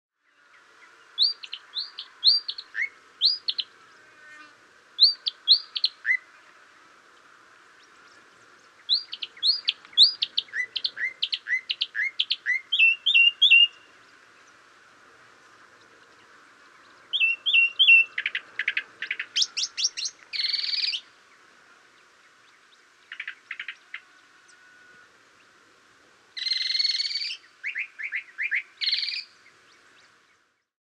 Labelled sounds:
Patagonian Mockingbird (Mimus patagonicus)
- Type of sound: song
- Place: Amaicha del Valle, Tucuman, Argentina
- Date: 2013-10-13 10:00